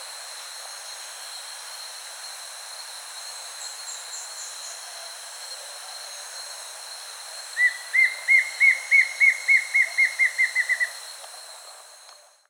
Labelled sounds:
Streak-crowned Antvireo (Dysithamnus striaticeps)
- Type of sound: song